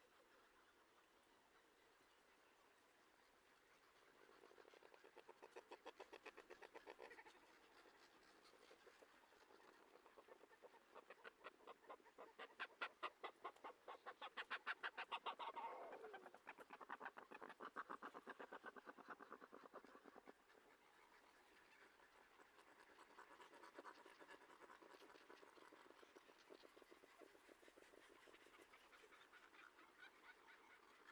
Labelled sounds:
Antarctic Petrel (Thalassoica antarctica)